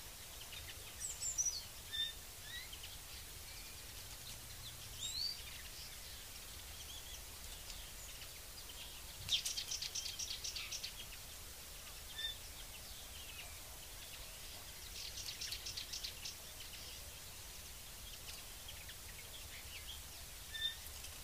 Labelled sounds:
Common Linnet (Linaria cannabina)